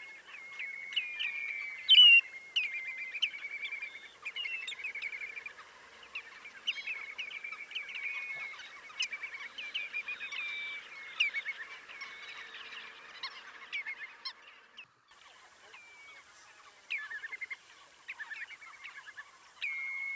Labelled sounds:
Common Redshank (Tringa totanus)
- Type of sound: call